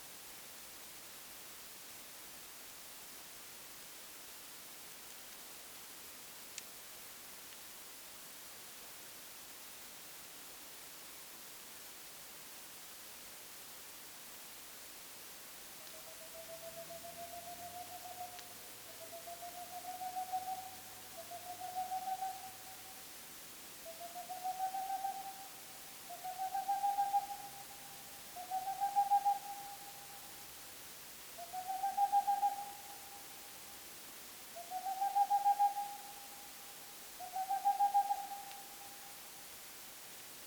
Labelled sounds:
Boreal Owl (Aegolius funereus)